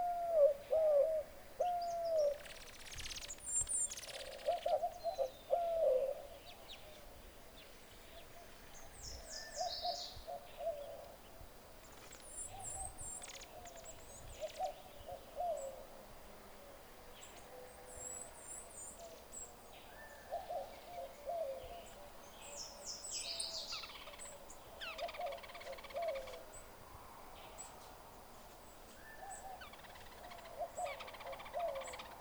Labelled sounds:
Rufous-crowned Sparrow (Aimophila ruficeps)
- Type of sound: call